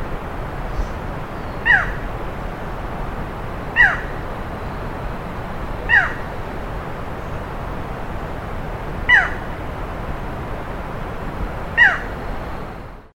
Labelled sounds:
Barred Forest Falcon (Micrastur ruficollis)
- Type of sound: song